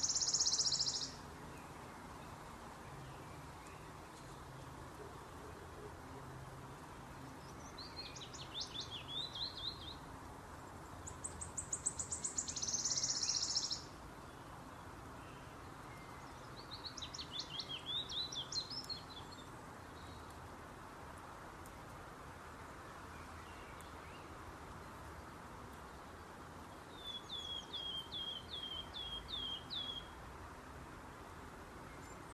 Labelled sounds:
Wood Warbler (Phylloscopus sibilatrix)